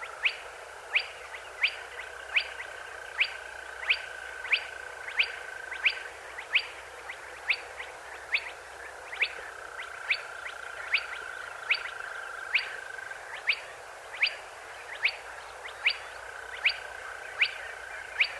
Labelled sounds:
Spotted Crake (Porzana porzana)
- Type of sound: call